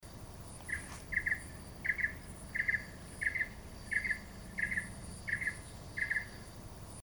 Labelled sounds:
Blue-eared Barbet (Psilopogon duvaucelii)
- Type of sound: call, song
- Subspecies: cyanotis
- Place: Khao Yai National Park, Nakhon Ratchasima, Thailand
- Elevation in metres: 750
- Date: 2017-07-21 15:38
- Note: Not 100% sure of the ID